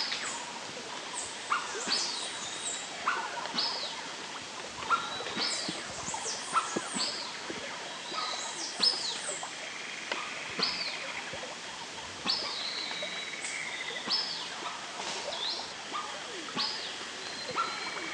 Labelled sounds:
Bare-faced Curassow (Crax fasciolata)